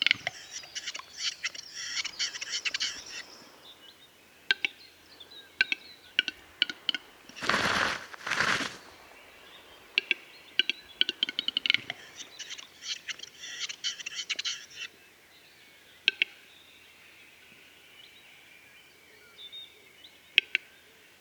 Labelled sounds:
Western Capercaillie (Tetrao urogallus)
- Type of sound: song